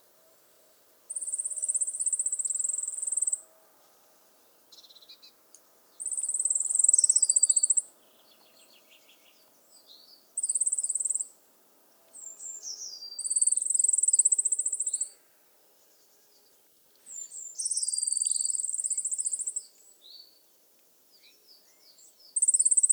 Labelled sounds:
Coal Tit (Periparus ater)
- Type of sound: subsong